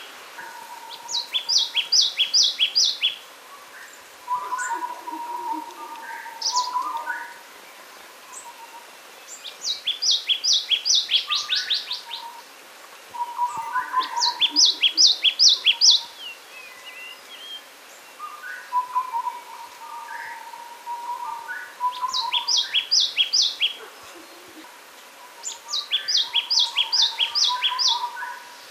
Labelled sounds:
Cinereous Tit (Parus cinereus)
- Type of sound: song
- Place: Arrenga Pool (near Dayagama), Nuwara Eliya, Central Province, Sri Lanka
- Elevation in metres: 2200
- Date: 2007-03-11 07:30
- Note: In low trees, around small pond at km 23-24